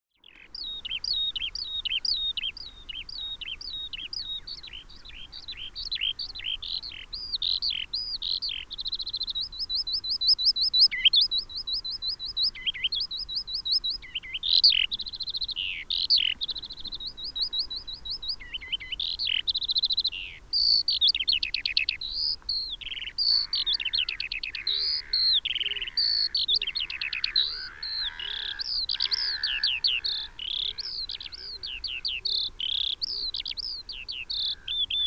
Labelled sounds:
Eurasian Skylark (Alauda arvensis)
- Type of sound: song
- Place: Walsoorden, Hulst, Zeeland, Netherlands
- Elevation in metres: 0
- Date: 2021-05-01 10:00